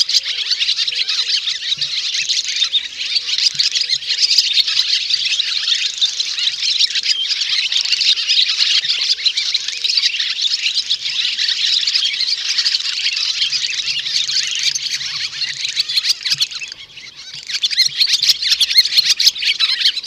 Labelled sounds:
Barn Swallow (Hirundo rustica)